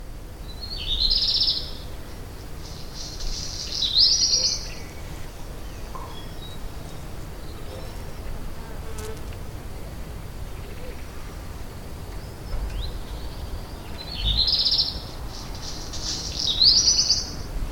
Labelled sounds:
Black Redstart (Phoenicurus ochruros)
- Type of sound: song
- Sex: male
- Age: adult
- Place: Arrondissement de Parthenay (near Vasles), Deux-Sèvres, Nouvelle-Aquitaine, France
- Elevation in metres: 160
- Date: 2023-06-14 21:00